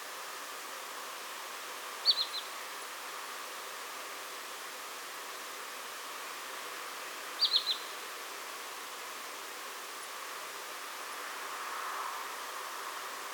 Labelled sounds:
Wood Sandpiper (Tringa glareola)
- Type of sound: nocturnal flight call
- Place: Premià de Mar, Spain
- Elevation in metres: 0
- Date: 2022-04-23 02:30